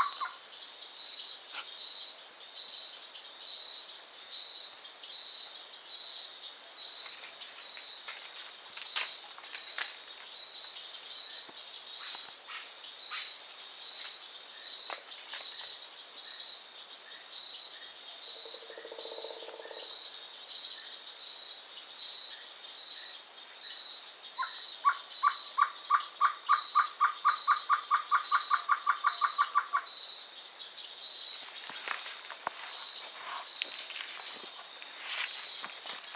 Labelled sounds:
Great Antshrike (Taraba major)
- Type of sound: song